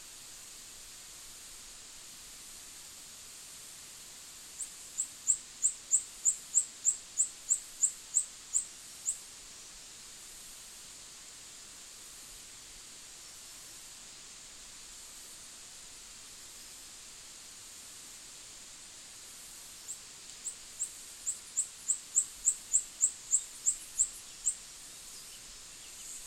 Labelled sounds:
Geoffroy's Daggerbill (Schistes geoffroyi)
- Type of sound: song